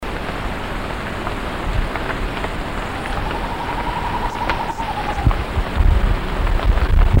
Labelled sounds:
Tropical Screech Owl (Megascops choliba)
- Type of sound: song
- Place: Estacion San Lorenzo (abajo), Vereda San Lorenzo, PN Nevado de Santa Marta, Magdalena, Colombia
- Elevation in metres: 2140
- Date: 2000-11-02
- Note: SANTA MARTA SCREECH-OWL Megascops gilesi (Krabbe 2008: Santa Marta CDs & Proaves: Internet)